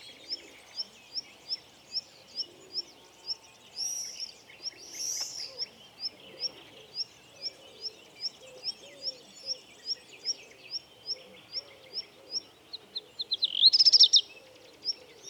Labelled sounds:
Black Redstart (Phoenicurus ochruros)
- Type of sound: song